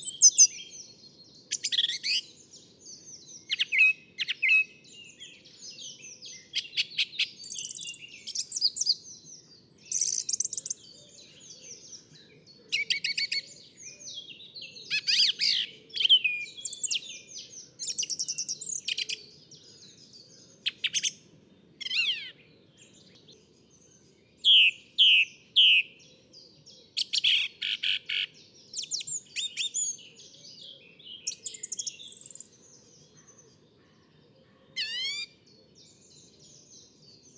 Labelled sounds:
Song Thrush (Turdus philomelos)
- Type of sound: song